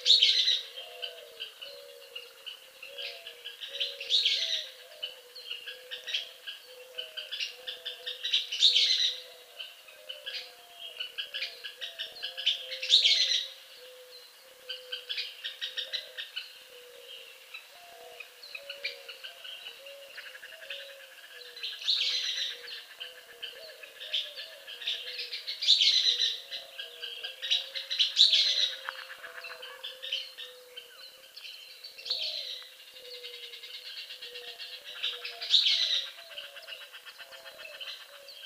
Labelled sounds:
Western Kingbird (Tyrannus verticalis)